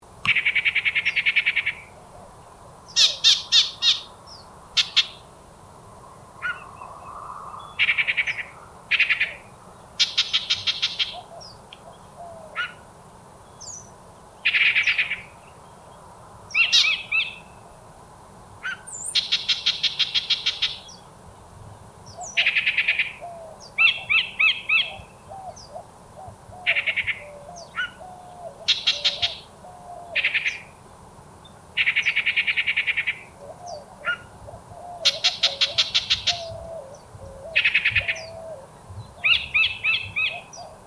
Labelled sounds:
Yellow-breasted Chat (Icteria virens)
- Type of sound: song
- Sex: male
- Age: adult
- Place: Laguna Division Conservation Area, Yuma County, Arizona, United States
- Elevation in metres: 50
- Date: 2021-05-30 06:30
- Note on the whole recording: About 15m away in mesquite bosque with nearby cottonwood stand. Two birds countersinging within about 20m of each other